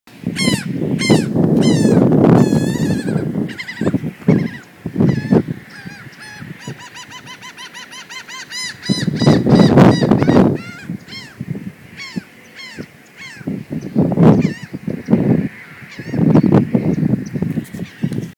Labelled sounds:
Laughing Gull (Leucophaeus atricilla)
- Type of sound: call
- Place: Salton Sea - Rock Hill Trail, Imperial, California, United States
- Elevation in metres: -70
- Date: 2013-07-13 07:30
- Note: This is multiple birds flying around me maybe 10-15m above my head, calling back and forth, possibly an alarm related to my presence. Mostly adults still in alternate plumage. Some whinnying type vocalizations are included. Lots of wind in the background